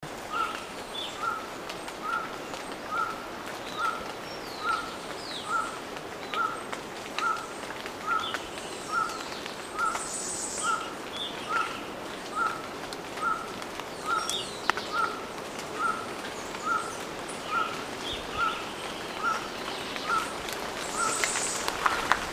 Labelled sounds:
Highland Tinamou (Nothocercus bonapartei)
- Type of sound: song
- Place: AM Costa Rica Volcan Poas NP
- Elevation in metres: 2400
- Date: 2012-03-18 7:00